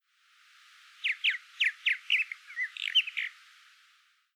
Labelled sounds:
Purple Martin (Progne subis)
- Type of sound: song?
- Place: Curtis Creek Road, UT, United States
- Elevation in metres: 2682
- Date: 2011-07-09 15:30
- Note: Pair at nest cavity